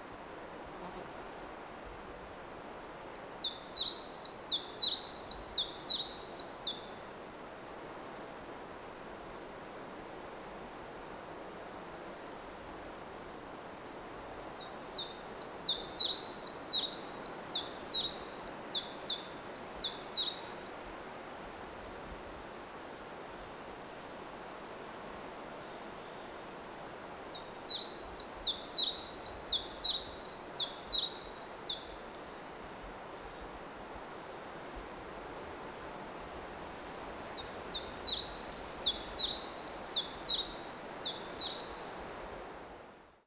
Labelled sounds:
Common Chiffchaff (Phylloscopus collybita)
- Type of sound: song